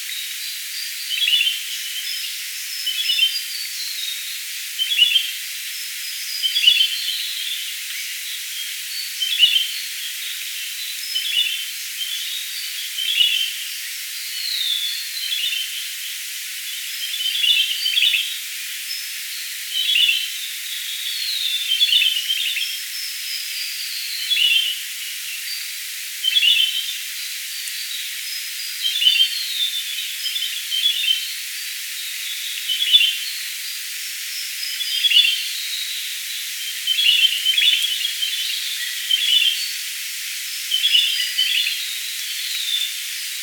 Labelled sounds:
Dapple-throat (Arcanator orostruthus)
- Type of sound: song